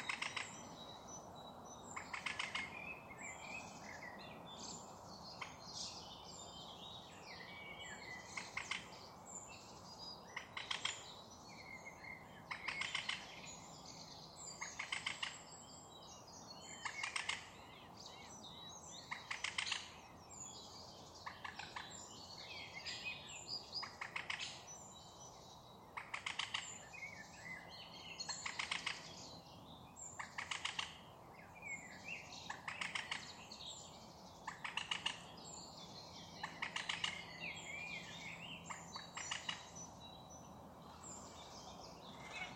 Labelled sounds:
Common Moorhen (Gallinula chloropus)
- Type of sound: alarm call